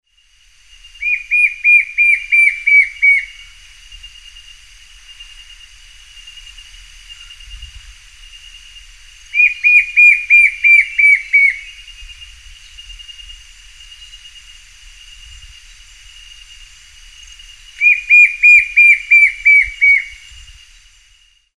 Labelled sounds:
White-shouldered Fire-eye (Pyriglena leucoptera)
- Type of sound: song
- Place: Yacutinga Lodge, Andresito, Misiones, Argentina
- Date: 2003-03-19